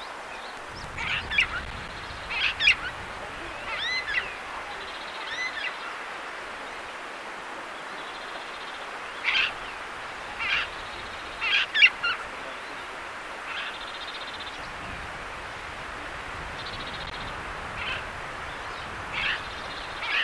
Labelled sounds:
Szechenyi's Monal-Partridge (Tetraophasis szechenyii)
- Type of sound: call